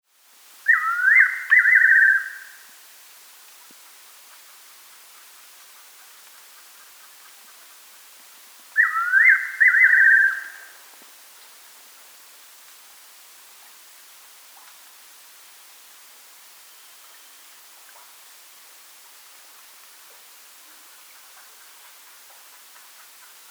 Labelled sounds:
Fiery-necked Nightjar (Caprimulgus pectoralis)
- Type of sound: song
- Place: Nyachisala Forest, Kakoma, Mwinilunga, Northwestern Province, Zambia
- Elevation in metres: 1400
- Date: 2020-07-04